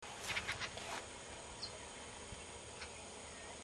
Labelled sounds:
South American Snipe (Gallinago paraguaiae)
- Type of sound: alarm call
- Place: Mina Valencia, Lavalleja, Uruguay
- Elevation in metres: 00
- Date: 2006-12-02 17:30